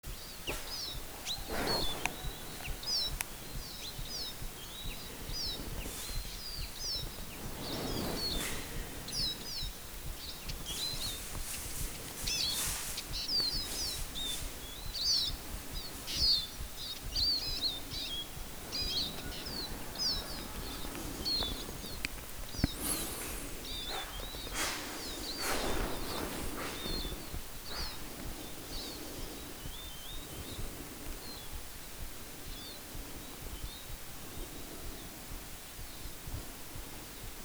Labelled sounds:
Eurasian Siskin (Spinus spinus)
- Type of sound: flight call, song
- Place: Gornomariyskiy rayon, Mari El Republic, Russian Federation
- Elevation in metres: 100
- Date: 2016-04-02 05:00